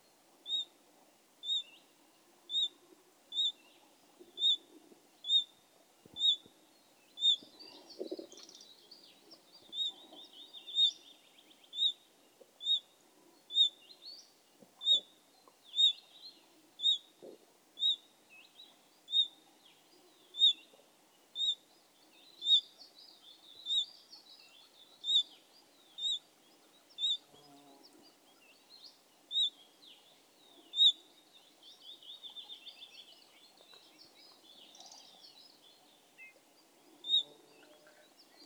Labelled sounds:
Red-breasted Flycatcher (Ficedula parva)
- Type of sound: call